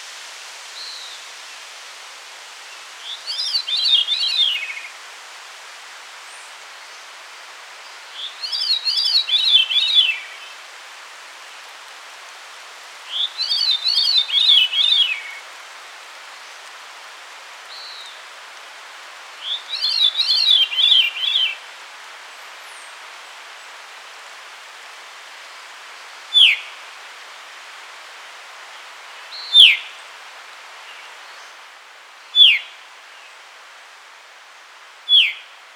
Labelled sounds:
Veery (Catharus fuscescens)